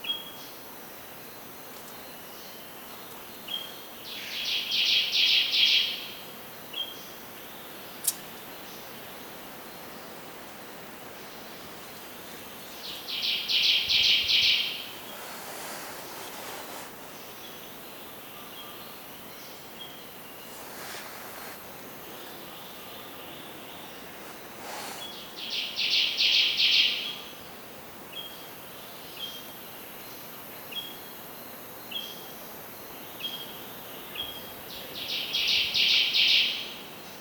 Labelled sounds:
Evergreen Forest Warbler (Bradypterus lopezi)
- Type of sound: call